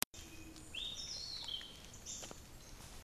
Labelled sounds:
Pale-eyed Thrush (Turdus leucops)
- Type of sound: song
- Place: Urpuma, Sandillani, PNN Cotapata, La Paz, Bolivia
- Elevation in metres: 1950
- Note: Former mystery 1177: see discussion there. An isolated call phrease. Not clear if the chips at the end are part of the Turdus call or of another species